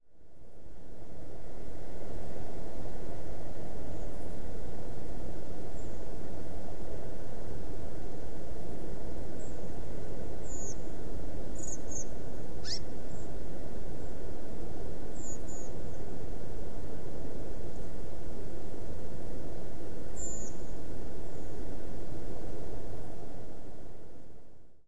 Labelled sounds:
Fieldfare (Turdus pilaris)
- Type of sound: nocturnal flight call
- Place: Landsort, Nynäshamn Municipality, Stockholms län, Sweden
- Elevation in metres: 10
- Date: 2021-10-30 23:30